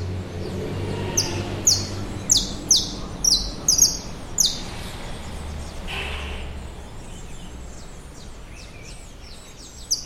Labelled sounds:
Saffron Finch (Sicalis flaveola)
- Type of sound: song